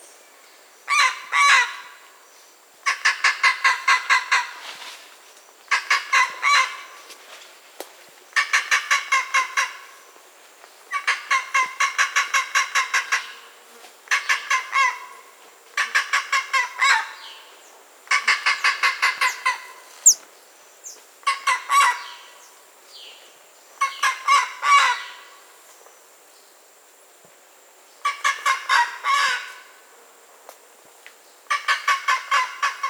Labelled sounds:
Red-throated Caracara (Ibycter americanus)
- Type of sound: call
- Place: Atalaia do Norte, State of Amazonas, Brazil
- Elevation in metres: 80
- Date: 2019-01-15 10:00